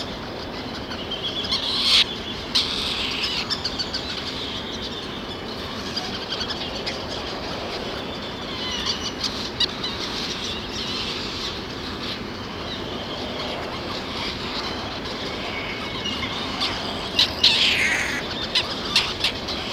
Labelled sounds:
Bonin Petrel (Pterodroma hypoleuca)